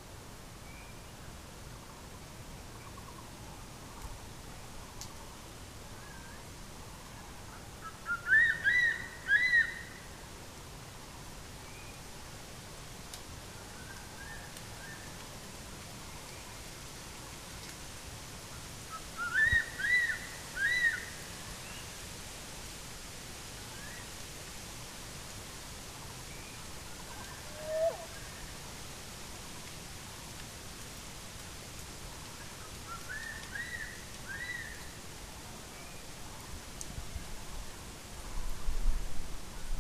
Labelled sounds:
Crested Serpent Eagle (Spilornis cheela)
- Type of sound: song